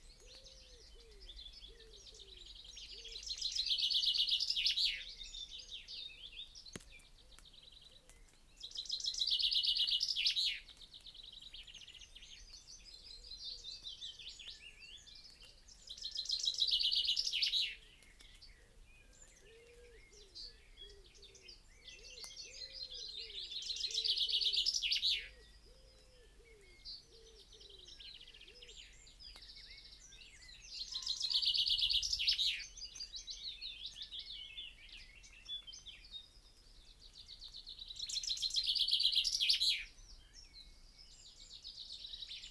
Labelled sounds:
Common Chaffinch (Fringilla coelebs)
- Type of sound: song